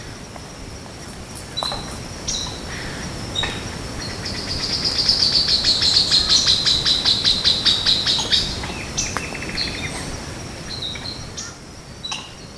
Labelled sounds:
Plain-winged Woodcreeper (Dendrocincla turdina)
- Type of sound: song
- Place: Parque Provincial Cruce Caballero, Misiones, Argentina
- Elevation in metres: 650
- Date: 2019-03-24 09:00